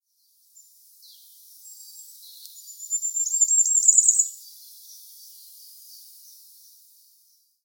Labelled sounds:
Common Firecrest (Regulus ignicapilla)
- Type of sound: song
- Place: Friedrichshafen Seewald, Bodenseekreis, Baden-Wurttemberg, Germany
- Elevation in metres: 420
- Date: 2017-06-11 10:30